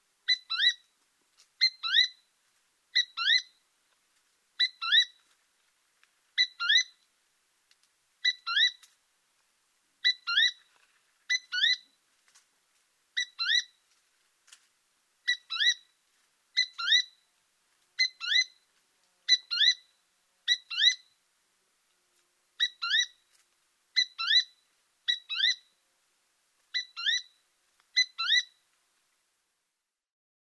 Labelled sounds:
Rufous Spinetail (Synallaxis unirufa)